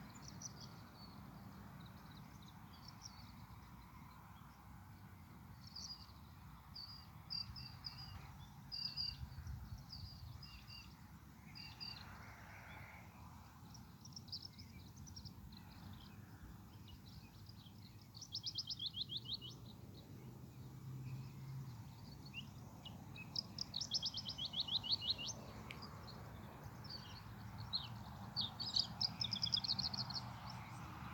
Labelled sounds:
Horsfield's Bush Lark (Mirafra javanica)
- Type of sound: dawn song